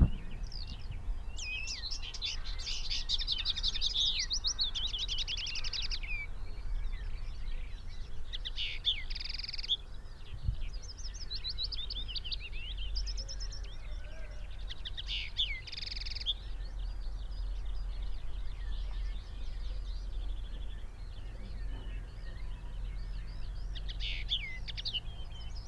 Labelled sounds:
Willow Warbler (Phylloscopus trochilus)
- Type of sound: song